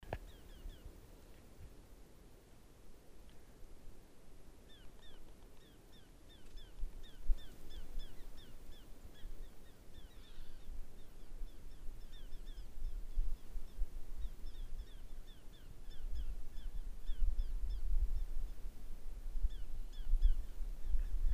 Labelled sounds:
Rufous-crowned Sparrow (Aimophila ruficeps)
- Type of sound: alarm call
- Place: Hunter Canyon, Cochise County, Arizona, United States
- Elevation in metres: 1900
- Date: 2016-12-23 11:30